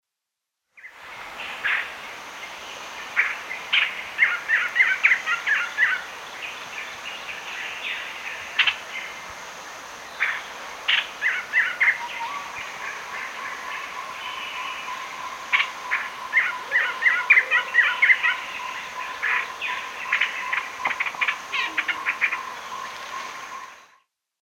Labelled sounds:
Cabanis's Greenbul (Phyllastrephus cabanisi)
- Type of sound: call, song
- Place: Kakamega Forest Reserve, Kenya
- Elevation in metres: 1600
- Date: 1990-11-26 15:15
- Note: Background barbet sp.?